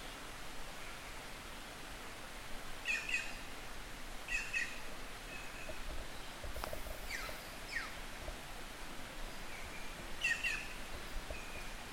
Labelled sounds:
Black-chested Jay (Cyanocorax affinis)
- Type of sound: call